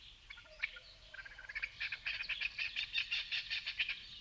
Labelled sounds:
Rock Partridge (Alectoris graeca)
- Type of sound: hissing sounds
- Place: Arrondissement de Thonon-les-Bains (near Vacheresse), Haute-Savoie, Auvergne-Rhône-Alpes, France
- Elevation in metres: 1700
- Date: 2022-06-06 07:00